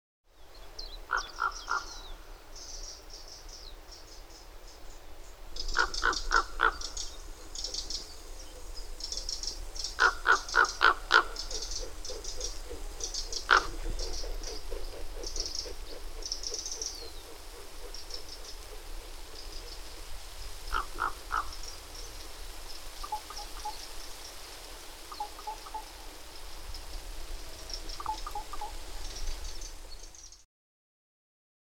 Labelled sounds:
Northern Raven (Corvus corax)
- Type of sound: flight call
- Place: Gmina Dzierzgowo, nidzicki, warmińsko-mazurskie, Poland
- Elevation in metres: 130
- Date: 2020-10-05 09:30